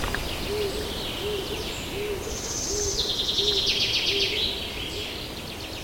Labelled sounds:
Stock Dove (Columba oenas)
- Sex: male
- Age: adult
- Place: Kampinos National Park, Gmina Brochów, Powiat sochaczewski, mazowieckie, Poland
- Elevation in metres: 70
- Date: 2018-05-30 06:30
- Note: old pine forest, pine older than 150 years